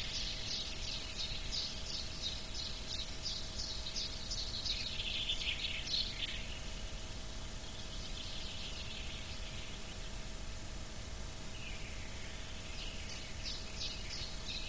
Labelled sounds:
Common Chiffchaff (Phylloscopus collybita)
- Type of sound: song